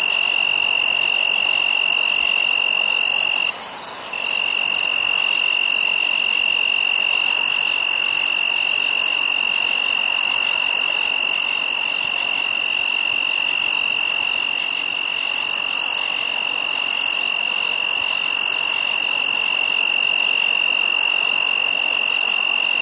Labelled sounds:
Broad-winged Tree Cricket (Oecanthus latipennis)
- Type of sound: calling song